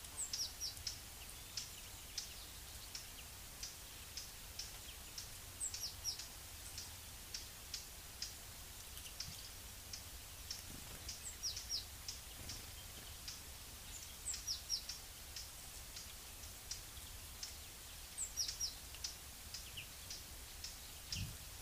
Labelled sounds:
Great Tit (Parus major)
- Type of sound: call